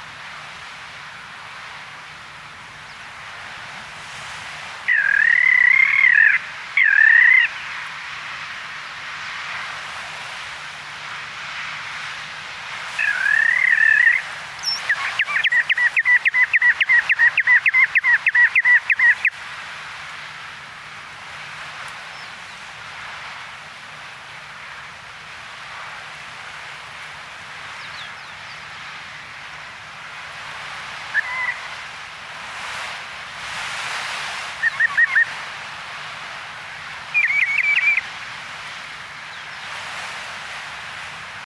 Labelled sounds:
Patagonian Mockingbird (Mimus patagonicus)
- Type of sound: song